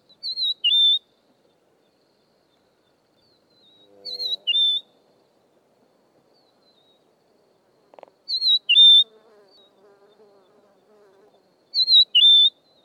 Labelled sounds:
Rufous-naped Lark (Mirafra africana)
- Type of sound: song